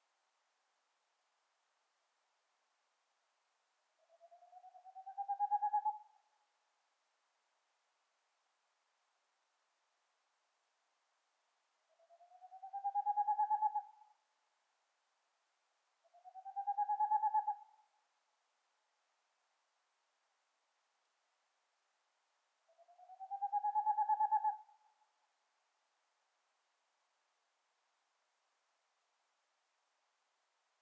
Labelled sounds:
Boreal Owl (Aegolius funereus)
- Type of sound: song